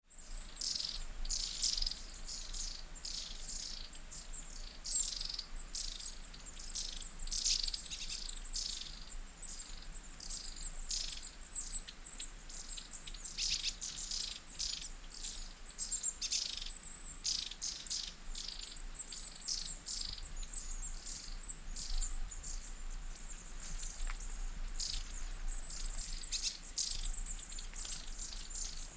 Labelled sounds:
Long-tailed Tit (Aegithalos caudatus)
- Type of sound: call, flight call
- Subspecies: caudatus
- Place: Gmina Lipowiec Kościelny, mławski, mazowieckie, Poland
- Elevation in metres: 130
- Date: 2018-11-24 07:30